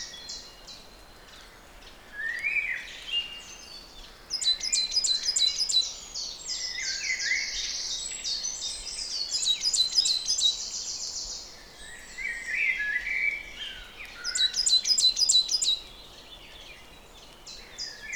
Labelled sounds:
Coal Tit (Periparus ater)
- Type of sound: song